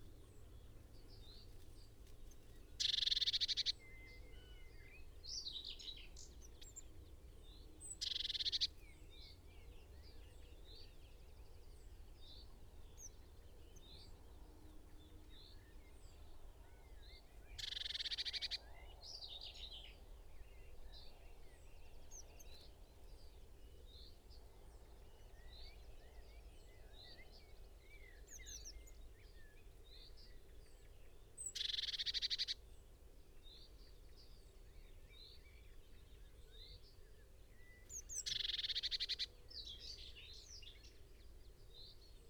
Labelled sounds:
Eurasian Blue Tit (Cyanistes caeruleus)
- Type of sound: call